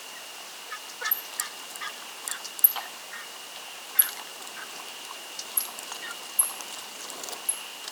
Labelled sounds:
Griffon Vulture (Gyps fulvus)
- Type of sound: call
- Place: Parque Nacional de Monfragüe (near Torrejón el Rubio), Cáceres, Extremadura, Spain
- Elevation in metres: 260
- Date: 2018-07-01 07:00